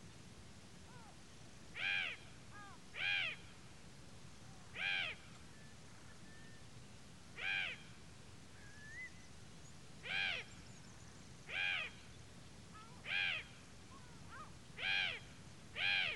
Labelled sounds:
Northern Raven (Corvus corax)
- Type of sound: call